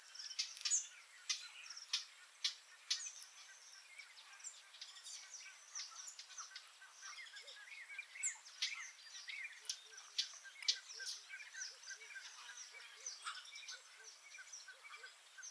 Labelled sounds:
Western Olivaceous Warbler (Iduna opaca)
- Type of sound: call
- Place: Djoudj NP (Gainthe et Khar), Saint-Louis, Senegal
- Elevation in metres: 10
- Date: 2016-11-17 09:00
- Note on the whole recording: At least two birds calling